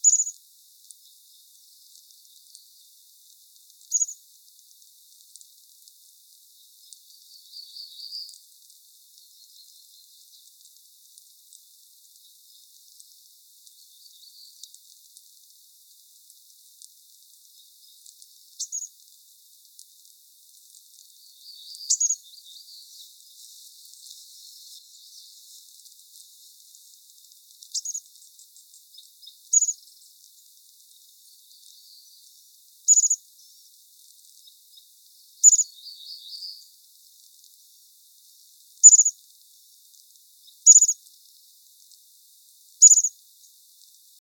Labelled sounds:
American Bushtit (Psaltriparus minimus)
- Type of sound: call